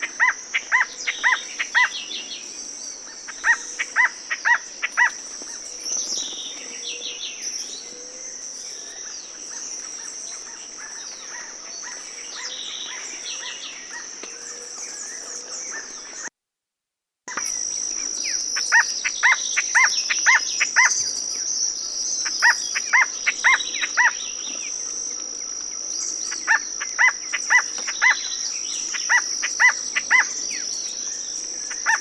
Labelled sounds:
Rio Branco Antbird (Cercomacra carbonaria)
- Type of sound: song